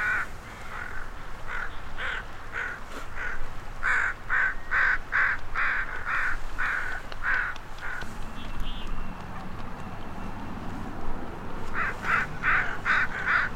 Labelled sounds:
American Crow (Corvus brachyrhynchos)
- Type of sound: call